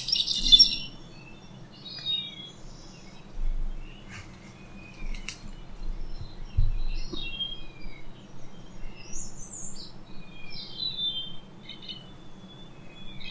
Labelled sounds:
Brown-backed Solitaire (Myadestes occidentalis)
- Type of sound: song